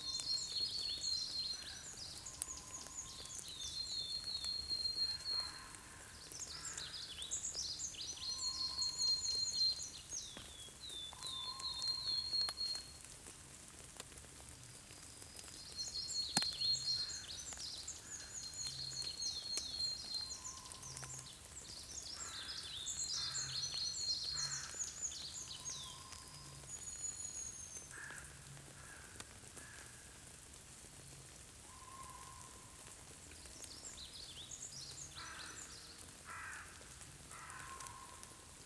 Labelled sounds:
Willow Tit (Poecile montanus)